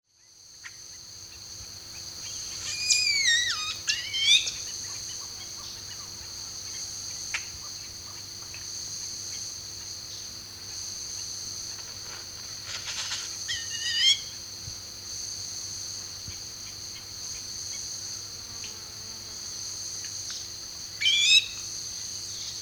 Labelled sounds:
Great-tailed Grackle (Quiscalus mexicanus)
- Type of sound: calls
- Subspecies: peruvianus
- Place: El Oro: Puerto Pitahaya, Ecuador
- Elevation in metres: 0
- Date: 2002-08-02